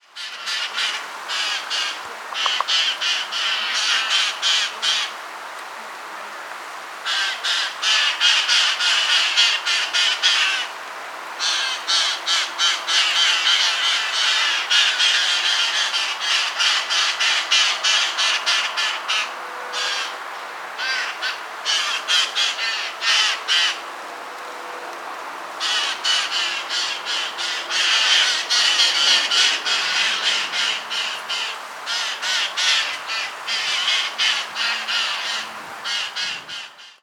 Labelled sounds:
Purplish-backed Jay (Cyanocorax beecheii)
- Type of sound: call
- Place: Near Mazatlan, Sinaloa, Mexico
- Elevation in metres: 200